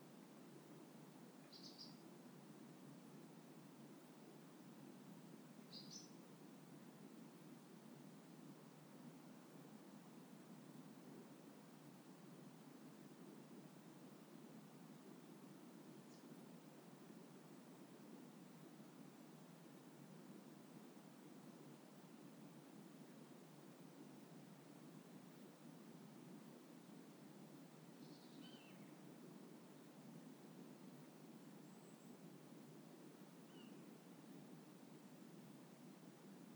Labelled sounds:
Common Blackbird (Turdus merula)
- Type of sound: call